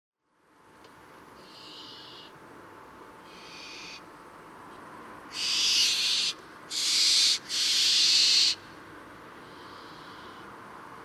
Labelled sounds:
Western Barn Owl (Tyto alba)
- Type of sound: begging call
- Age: juvenile
- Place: Rijmenam Kerk (near Bonheiden), Antwerpen, Vlaanderen, Belgium
- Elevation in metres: 10
- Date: 2020-06-23 23:30
- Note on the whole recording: Juvenile calls, getting more excited when parent brings food